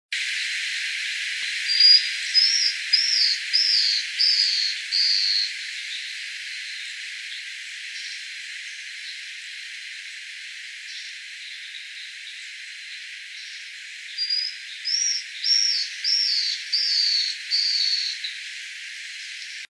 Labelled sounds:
Scaled Antbird (Drymophila squamata)
- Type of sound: song
- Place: Fazenda Angelim, Ubatuba SP, Brazil
- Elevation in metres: 60
- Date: 1999-10-12 00:00